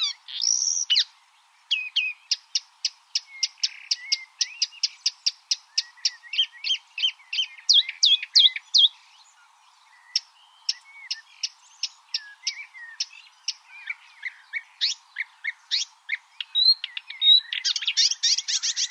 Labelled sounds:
Marsh Warbler (Acrocephalus palustris)
- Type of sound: song